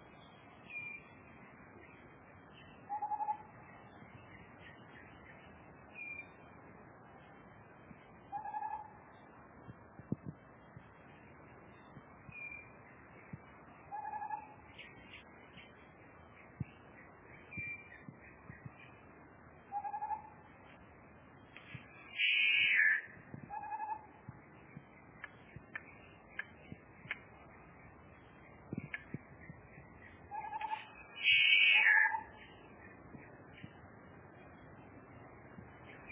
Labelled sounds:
Tropical Boubou (Laniarius major)
- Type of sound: call